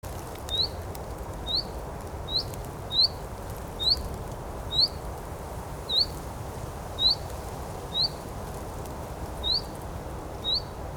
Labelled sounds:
Common Redstart (Phoenicurus phoenicurus)
- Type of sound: call
- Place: Cheboksary, gorod Cheboksary, Республика Чувашская - Чувашия, Russian Federation
- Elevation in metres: 190
- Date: 2013-10-07 08:30